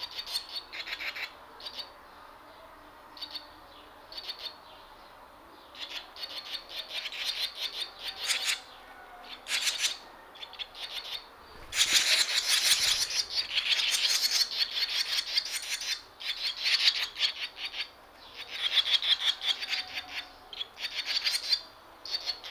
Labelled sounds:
Barn Swallow (Hirundo rustica)
- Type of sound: begging call